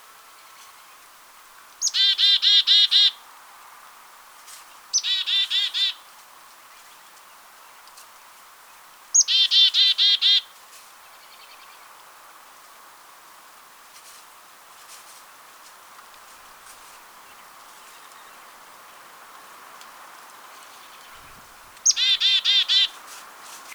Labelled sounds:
Black-capped Chickadee (Poecile atricapillus)
- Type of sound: call